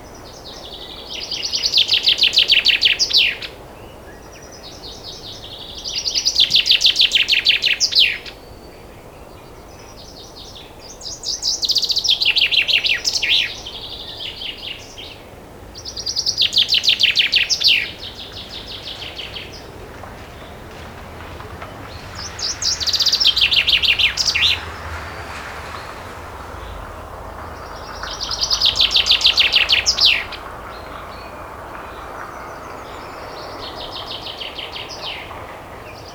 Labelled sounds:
Common Chaffinch (Fringilla coelebs)
- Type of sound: song